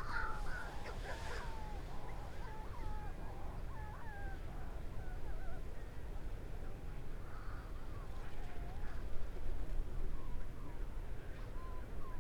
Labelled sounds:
Manx Shearwater (Puffinus puffinus)